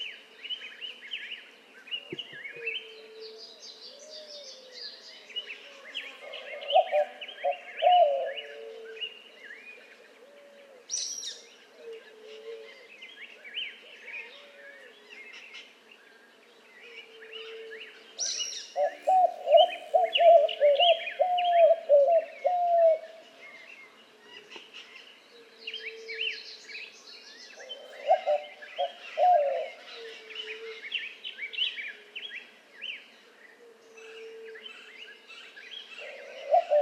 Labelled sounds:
White-winged Dove (Zenaida asiatica)
- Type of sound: song